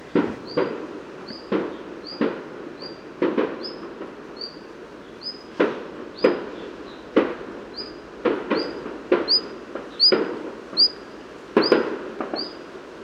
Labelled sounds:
Red-flanked Bluetail (Tarsiger cyanurus)
- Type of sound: call
- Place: Dongyin Nursery, Taiwan
- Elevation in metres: 20
- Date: 2020-04-13 10:00